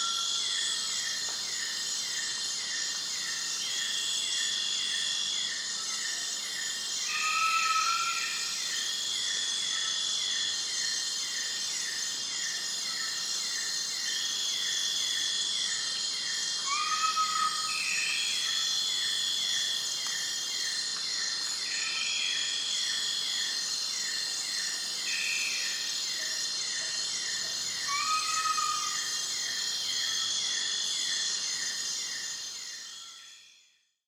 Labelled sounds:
Buffy Fish Owl (Ketupa ketupu)
- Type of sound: call